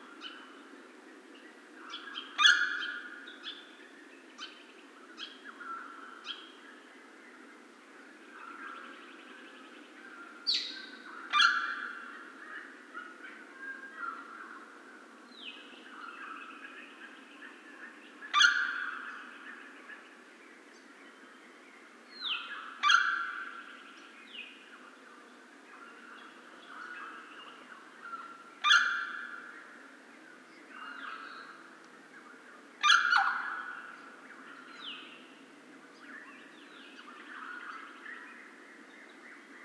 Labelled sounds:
Noisy Friarbird (Philemon corniculatus)
- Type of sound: call